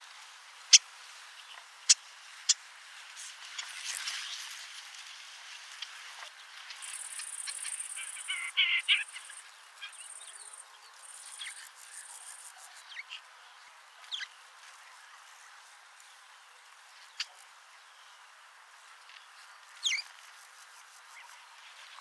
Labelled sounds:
Eastern Olivaceous Warbler (Iduna pallida)
- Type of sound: call
- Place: Somova, Comuna Somova, Județul Tulcea, Romania
- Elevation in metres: 110
- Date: 2014-06-22 14:00